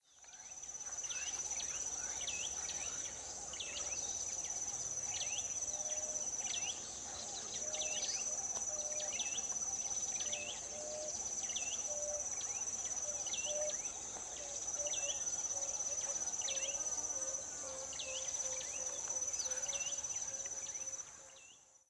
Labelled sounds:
Singing Cisticola (Cisticola cantans)
- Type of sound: song
- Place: Kassagne, Foni Bintang Karenai, Brikama, Gambia
- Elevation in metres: 20
- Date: 2023-11-20 07:30